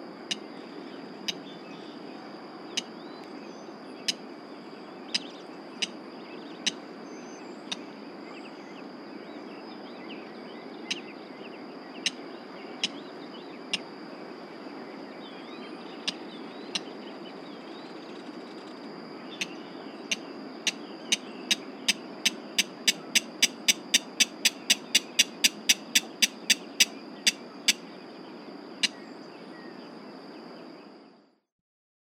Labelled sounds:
Clapper Rail (Rallus crepitans)
- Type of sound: song